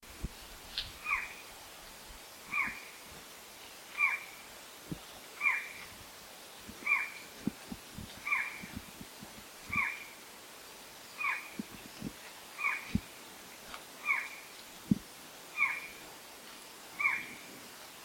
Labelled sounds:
Barred Forest Falcon (Micrastur ruficollis)
- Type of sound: call
- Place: Parque Nacional La Tigra (Jutiapa Centro de Visitantes), Francisco Morazan, Honduras
- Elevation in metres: 1900
- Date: 2015-10-16 17:00